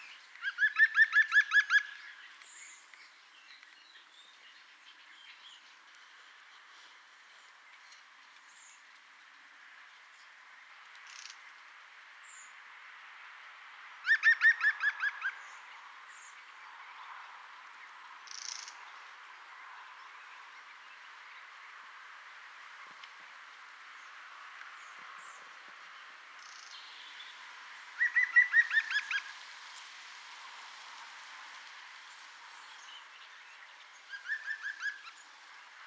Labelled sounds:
European Green Woodpecker (Picus viridis)
- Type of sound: song
- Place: Freneuse, Yvelines, Île-de-France, France
- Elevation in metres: 10
- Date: 2018-11-24 16:00